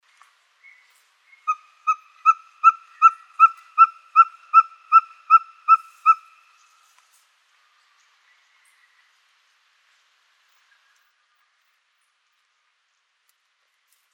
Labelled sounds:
Ferruginous Pygmy Owl (Glaucidium brasilianum)
- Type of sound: call, song, interaction calls
- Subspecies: ridgwayi
- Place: near Arriaga, Chiapas, Mexico
- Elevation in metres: 100
- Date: 2015-03-30 14:50